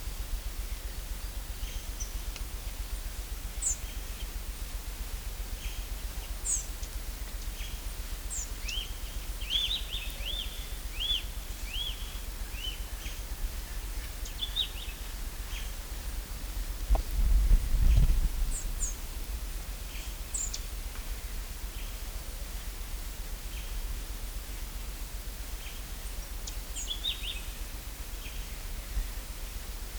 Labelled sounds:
Short-billed Honeycreeper (Cyanerpes nitidus)
- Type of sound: call